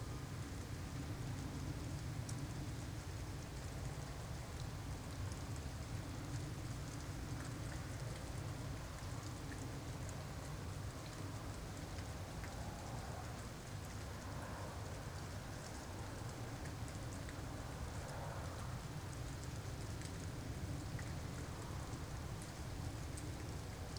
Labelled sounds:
Eurasian Bittern (Botaurus stellaris)